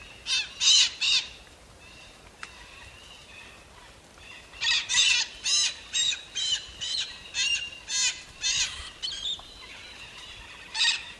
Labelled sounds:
Golden-plumed Parakeet (Leptosittaca branickii)
- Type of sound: call